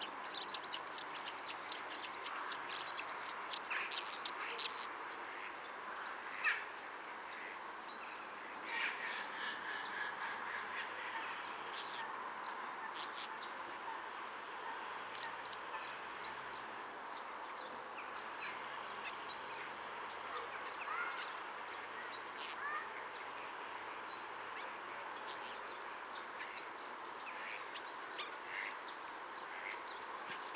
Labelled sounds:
Common Starling (Sturnus vulgaris)
- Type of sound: song